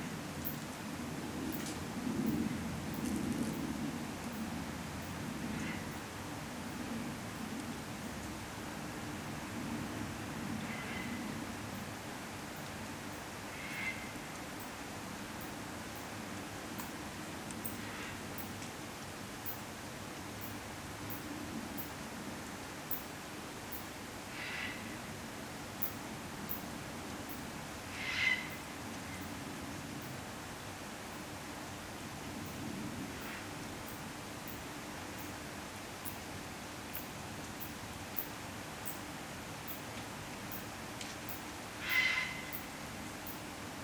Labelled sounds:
Grey Heron (Ardea cinerea)
- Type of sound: nocturnal flight call